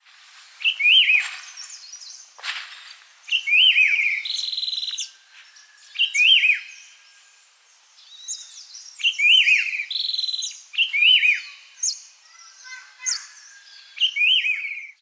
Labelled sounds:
Striped Laughingthrush (Trochalopteron virgatum)
- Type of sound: song
- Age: adult
- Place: Mount Victoria, Myanmar
- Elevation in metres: 2800
- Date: 2012-12-11 08:00